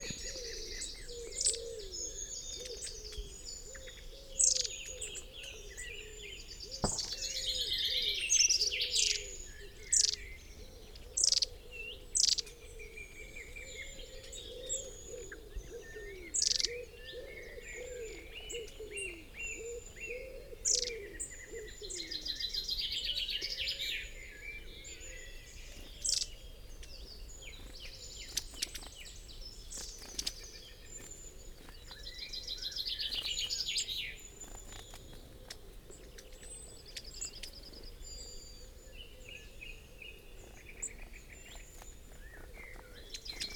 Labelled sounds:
Long-tailed Tit (Aegithalos caudatus)
- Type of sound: call
- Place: Ryedale District (near West Lutton), North Yorkshire, England, United Kingdom
- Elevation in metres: 100
- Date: 2016-06-25 07:08
- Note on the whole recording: Long -tailed tit calls ... not filtered ... parabolic ... background noise